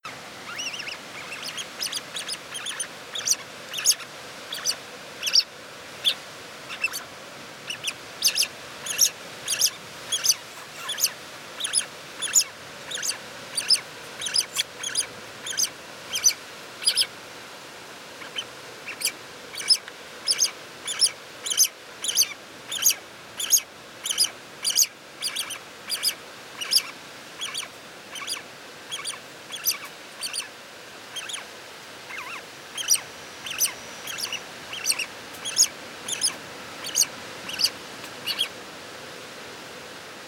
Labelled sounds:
Wedge-tailed Shearwater (Ardenna pacifica)
- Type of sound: call
- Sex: female, male
- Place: Petite Île, Saint Pierre, France
- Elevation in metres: 20
- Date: 2016-02-05 02:30
- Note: Begging call of a downy chick being fed by an adult within a nest